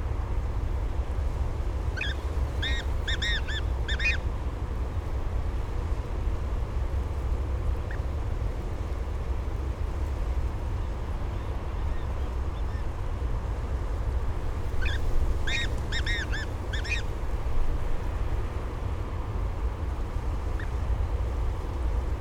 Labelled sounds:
Black Francolin (Francolinus francolinus)
- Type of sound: song